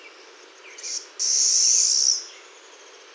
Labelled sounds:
Pine Siskin (Spinus pinus)
- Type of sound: call
- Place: Pacific Spirit Regional Park, British Columbia, Canada
- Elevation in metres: 100
- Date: 2019-03-09 06:00
- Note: Applied high pass filter (1000 Hz/6dB & 400 Hz/36dB), and normalize to -3dB